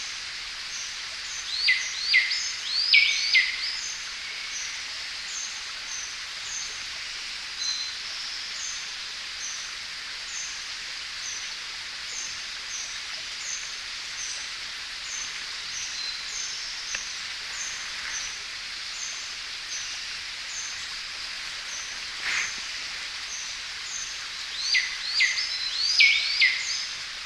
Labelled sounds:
Cinnamon-vented Piha (Lipaugus lanioides)
- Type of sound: song
- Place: Campina Grande do Sul, Parana, Brazil
- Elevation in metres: 900
- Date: 2013-10-04 07:00